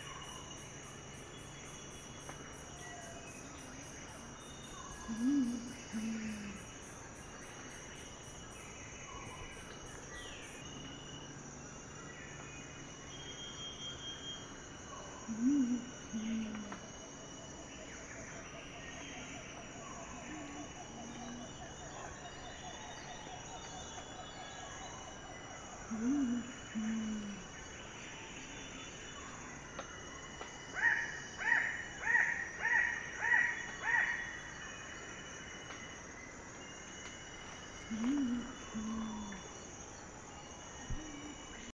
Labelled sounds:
Pinon's Imperial Pigeon (Ducula pinon)
- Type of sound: song